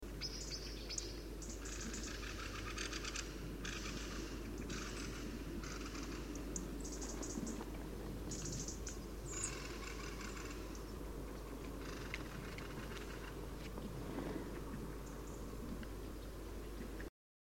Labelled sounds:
Mistle Thrush (Turdus viscivorus)
- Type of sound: call
- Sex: male
- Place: Brénod, Ain, Auvergne-Rhône-Alpes, France
- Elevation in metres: 950
- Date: 2018-10-13 07:30
- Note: Un cris inhabituel?